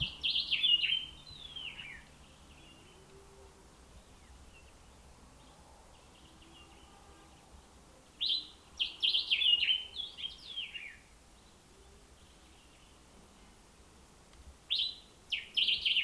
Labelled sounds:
Sombre Greenbul (Andropadus importunus)
- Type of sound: song
- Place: Grahamstown, Western District, Eastern Cape, South Africa
- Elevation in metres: 550
- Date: 2015-06-19 08:30
- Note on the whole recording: Bird seen and heard sitting on top of a tree in a suburban garden in mid winter on a still clear sunny morning